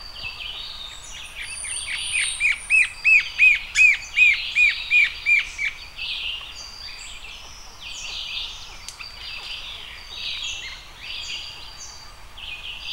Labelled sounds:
Silvery-flanked Antwren (Myrmotherula luctuosa)
- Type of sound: song
- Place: Crasto forest, Sergipe, Brazil
- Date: 2004-02-03 06:30
- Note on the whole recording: ID certainty 100%. (Archiv. tape 306 side A track 4 seq. A)